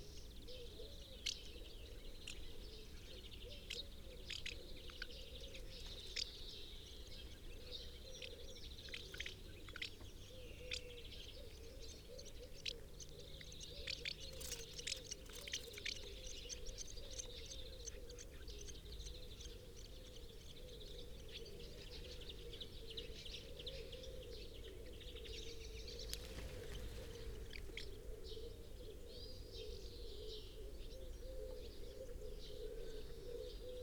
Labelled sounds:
Common House Martin (Delichon urbicum)